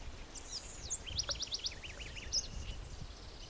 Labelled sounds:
House Wren (Troglodytes aedon)
- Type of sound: song
- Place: TCU Research Station, Costa Rica
- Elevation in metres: 750
- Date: 2011-03-18 14:00
- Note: forest edge, unseen